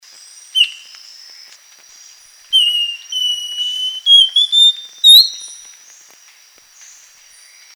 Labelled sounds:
Northern Schiffornis (Schiffornis veraepacis)
- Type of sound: song
- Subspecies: rosenbergi
- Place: 7km NE of Pedro Vicente Maldonado, Pichincha, Ecuador
- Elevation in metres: 600
- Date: 2003-06-22 08:00